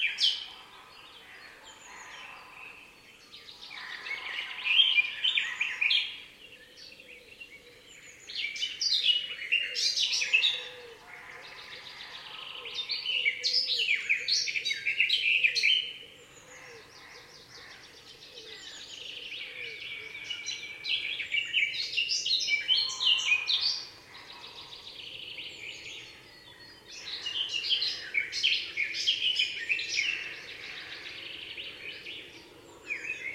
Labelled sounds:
Garden Warbler (Sylvia borin)